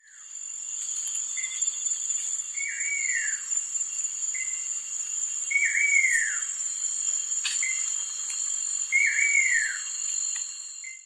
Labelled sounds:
Great Eared Nightjar (Lyncornis macrotis)
- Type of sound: song
- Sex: male
- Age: adult
- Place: Dong Nai, Tân Phú, Đồng Nai, Vietnam
- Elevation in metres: 120
- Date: 2020-01-21 22:00